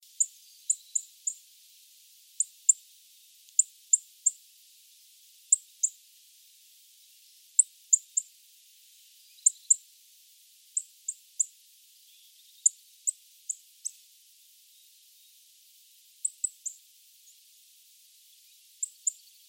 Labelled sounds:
Botteri's Sparrow (Peucaea botterii)
- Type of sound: call
- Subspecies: arizonae
- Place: Green Valley, Pima County, Arizona, United States
- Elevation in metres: 1200
- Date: 2015-03-21 10:30